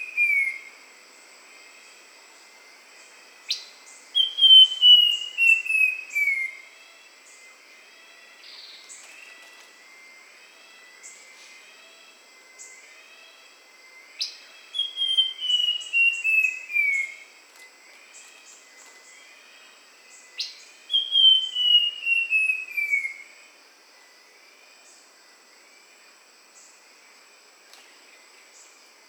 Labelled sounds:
Moustached Babbler (Malacopteron magnirostre)
- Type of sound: song